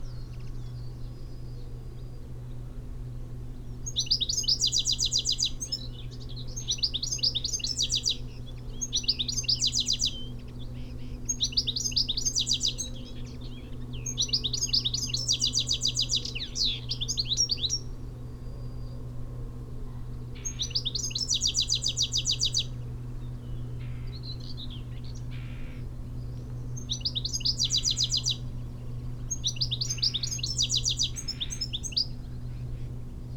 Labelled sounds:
European Goldfinch (Carduelis carduelis)